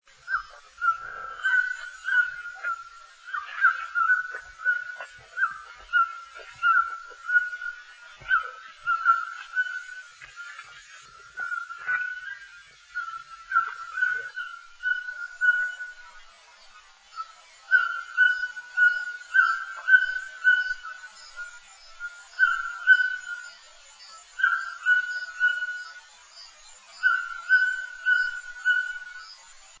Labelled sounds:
White-throated Toucan (Ramphastos tucanus)
- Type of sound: call, song
- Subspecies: cuvieri
- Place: Camp Site Sepriato2, Cusco, coordinates-11.49, -72.47, Peru
- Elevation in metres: 400
- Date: 2007-07-29 11:00
- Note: Two individuals calling from treetops, during light rain